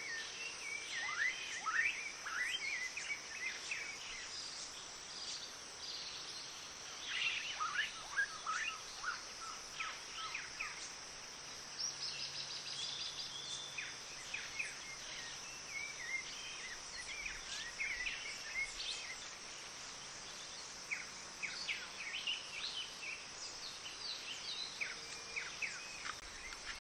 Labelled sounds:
Black-capped Donacobius (Donacobius atricapilla)
- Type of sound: song